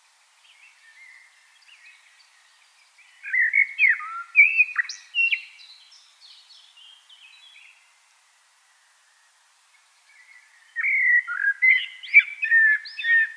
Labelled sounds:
Common Blackbird (Turdus merula)
- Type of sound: song